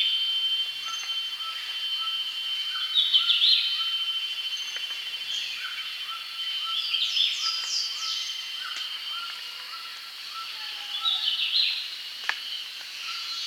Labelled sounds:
Dusky-capped Greenlet (Pachysylvia hypoxantha)
- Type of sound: song